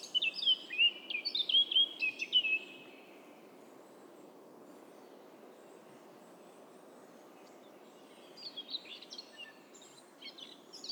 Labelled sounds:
Eurasian Blackcap (Sylvia atricapilla)